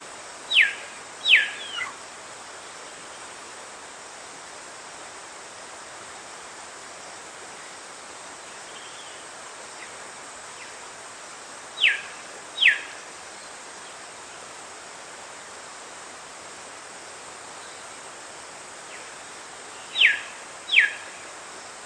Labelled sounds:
Sri Lanka Hill Myna (Gracula ptilogenys)
- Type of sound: call, song
- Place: Sinharaja Forest Reserve, Sri Lanka
- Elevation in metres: 650
- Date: 2014-12-16 07:00